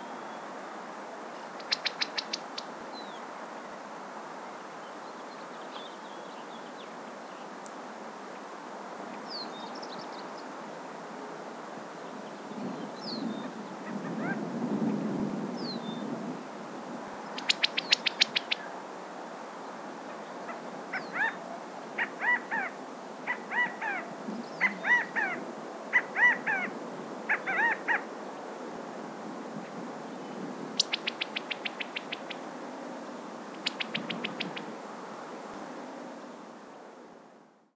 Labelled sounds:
California Quail (Callipepla californica)